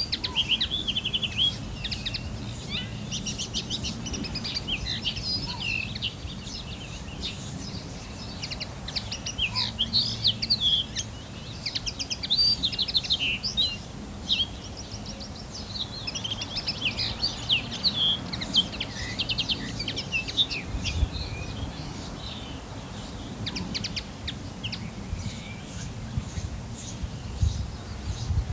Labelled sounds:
Common Linnet (Linaria cannabina)
- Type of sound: song